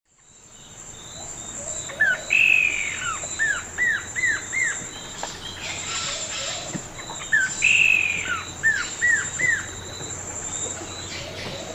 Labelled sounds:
Riparian Antbird (Cercomacroides fuscicauda)
- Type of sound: duet
- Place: Sucumbíos: 'Sacha Lodge', n bank Río Napo, Ecuador
- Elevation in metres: 220